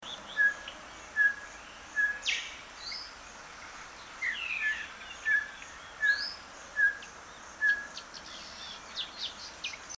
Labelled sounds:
Chinspot Batis (Batis molitor)
- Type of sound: aberrant, song
- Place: Rivendell Farm, Copperbelt Province, Zambia
- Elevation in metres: 1300
- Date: 2023-10-31
- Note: keeping tone between individual notes and not descending as typical for Chinspot, resembling more Margaret's batis